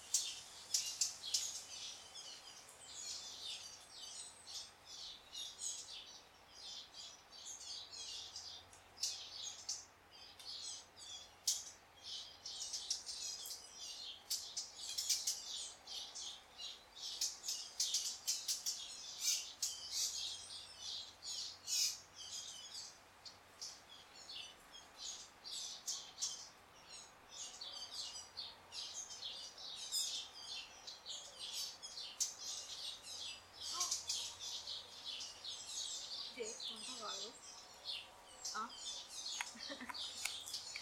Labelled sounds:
Eurasian Blackcap (Sylvia atricapilla)